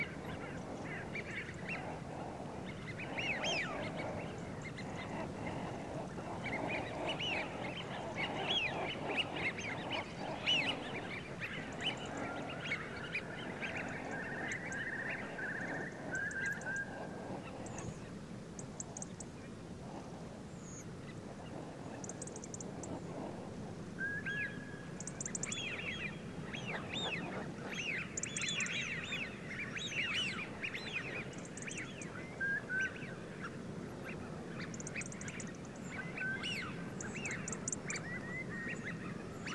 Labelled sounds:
Redwing (Turdus iliacus)
- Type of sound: nocturnal flight call
- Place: Barleycove, County Cork, Ireland
- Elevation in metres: 0
- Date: 2022-11-03 07:09
- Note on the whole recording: Part of a heavy night of redwing passage. In fact, this night at Lissagriffin saw the Irish record broken for nocmig redwing, with 3,884 calls registered between civil dusk and civil dawn